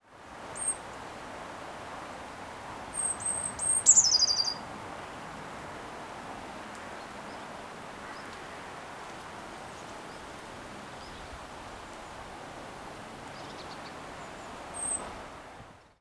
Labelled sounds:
Eurasian Blue Tit (Cyanistes caeruleus)
- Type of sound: alarm call, song
- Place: Labarthe-Bleys, Tarn, Occitanie, France
- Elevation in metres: 170
- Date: 2016-11-27 13:30